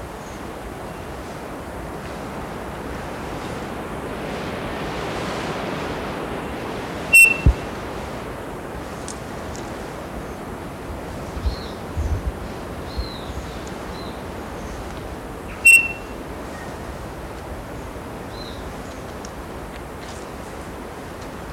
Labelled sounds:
New Zealand Bellbird (Anthornis melanura)
- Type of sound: song